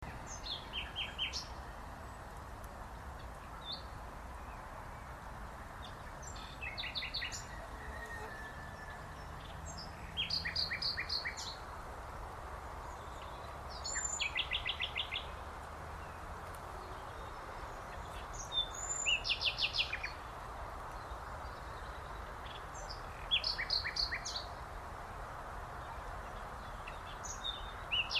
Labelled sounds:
Common Nightingale (Luscinia megarhynchos)
- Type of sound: song
- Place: Sete Fontes, São Victor (near Braga) Braga, Portugal
- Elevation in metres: 220
- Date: 2018-04-17 11:05
- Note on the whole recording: Record taken on the day of arrival of this species